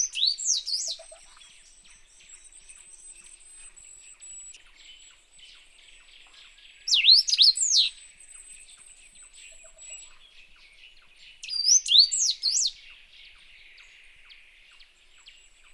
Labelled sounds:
Tricolored Brushfinch (Atlapetes tricolor)
- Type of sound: song